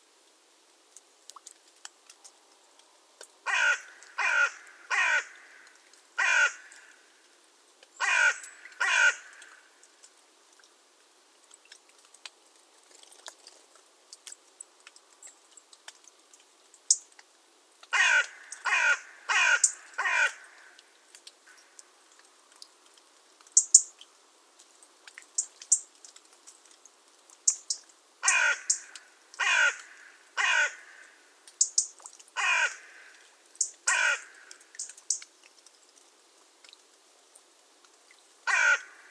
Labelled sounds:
Hooded Crow (Corvus cornix)
- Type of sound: call